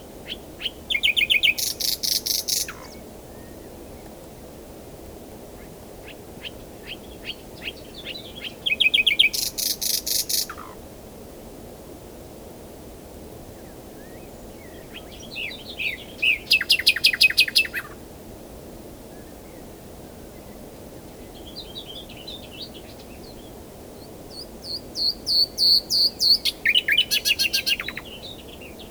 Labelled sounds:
Common Nightingale (Luscinia megarhynchos)
- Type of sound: song